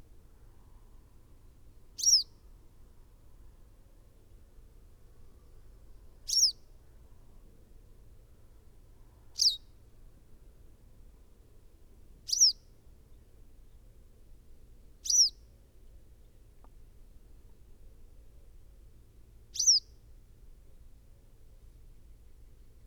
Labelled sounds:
Western Yellow Wagtail (Motacilla flava)
- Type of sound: call